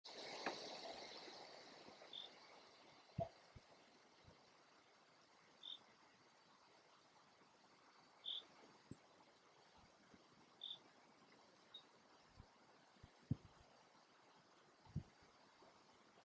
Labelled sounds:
Yellowhammer (Emberiza citrinella)
- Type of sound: song
- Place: Cimalmotto, Vallemaggia, Ticino, Switzerland
- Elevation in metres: 1400
- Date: 2017-06-17 15:00